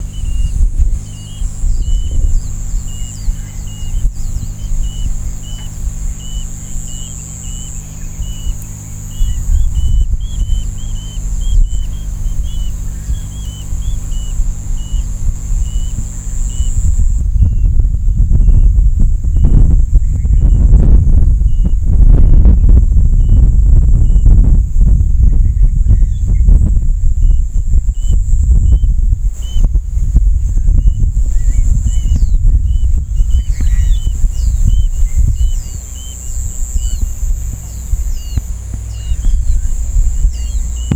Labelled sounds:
Chestnut Munia (Lonchura atricapilla)
- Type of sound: call
- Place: 田寮洋, New Taipei City, Taiwan
- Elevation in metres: 10
- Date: 2023-10-12 08:24